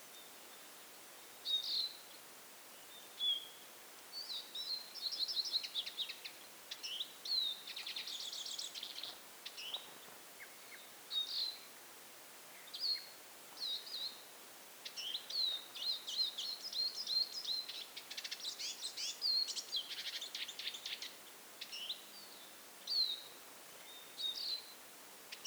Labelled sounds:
Eurasian Siskin (Spinus spinus)